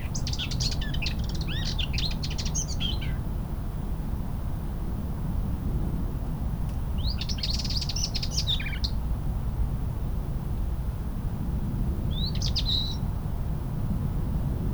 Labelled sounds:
Eastern Subalpine Warbler (Curruca cantillans)
- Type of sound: song